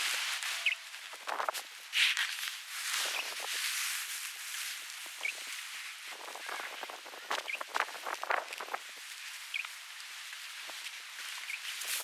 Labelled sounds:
Western Meadowlark (Sturnella neglecta)
- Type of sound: call
- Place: Boyd Lake State Park, Larimer County, Colorado, United States
- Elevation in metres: 1500
- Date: 2020-11-26 15:00